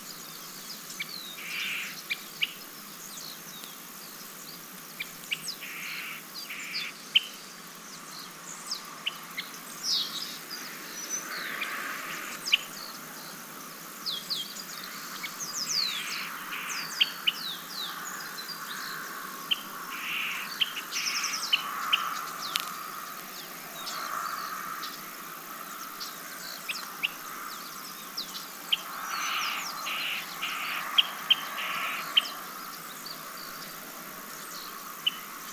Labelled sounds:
Rufous-sided Crake (Laterallus melanophaius)